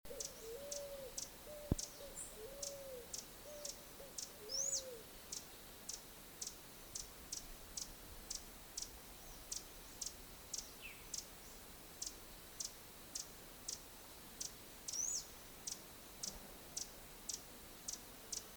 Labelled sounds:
Sapphire-spangled Emerald (Chionomesa lactea)
- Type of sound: song
- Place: Atibaia, São Paulo, Brazil
- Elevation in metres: 800
- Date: 2014-07-31 13:30